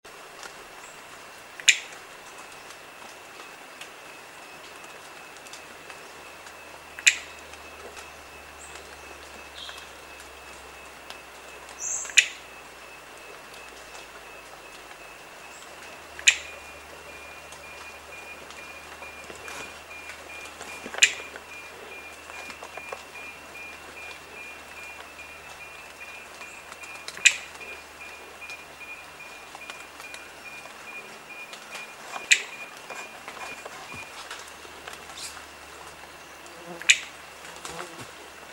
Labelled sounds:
Lesser Melampitta (Melampitta lugubris)
- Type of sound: song
- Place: near Kumul Lodge, Enga province, Papua New Guinea
- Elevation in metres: 2800
- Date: 2008-08-21 17:07